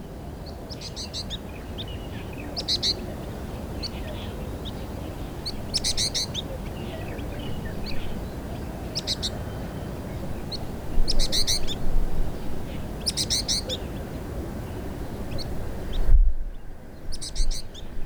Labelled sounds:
Vinous-throated Parrotbill (Sinosuthora webbiana)
- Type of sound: nocturnal flight call
- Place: 浙江, China
- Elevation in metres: 5
- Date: 2024-02-12 08:00
- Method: in net